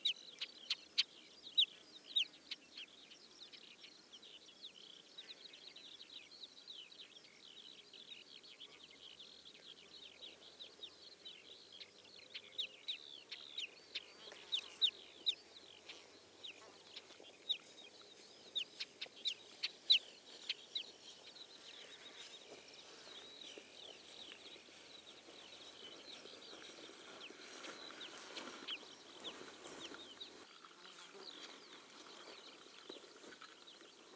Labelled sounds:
Isabelline Wheatear (Oenanthe isabellina)